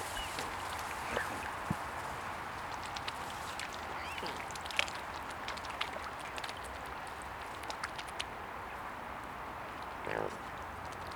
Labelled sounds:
Mute Swan (Cygnus olor)
- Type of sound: call